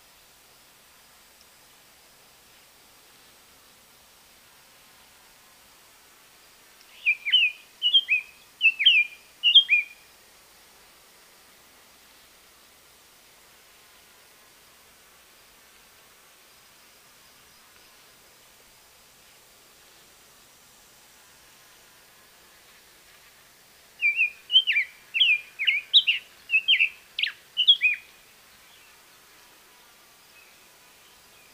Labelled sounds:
Summer Tanager (Piranga rubra)
- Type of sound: song